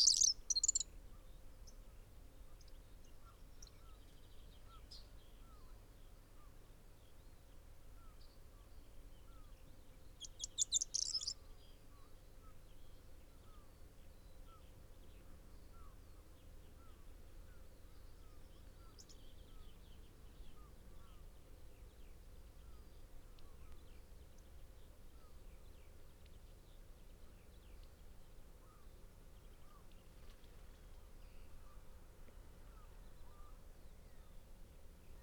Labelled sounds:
Corn Bunting (Emberiza calandra)